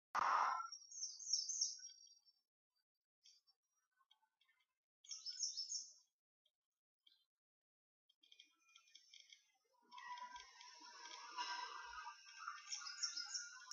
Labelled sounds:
American Redstart (Setophaga ruticilla)
- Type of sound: song
- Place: Chicago, Cook County, Illinois, United States
- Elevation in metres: 180
- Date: 2018-05-16 11:53
- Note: Very small bird hopping about in tree. Colors hard to determine. Seemed to be dark upper parts with paler chest and belly. Some distortion in the recording from nearby traffic